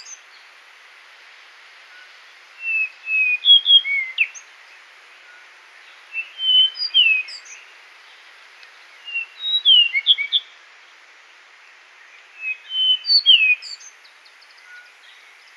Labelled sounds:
Brown Scrub Robin (Cercotrichas signata)
- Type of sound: song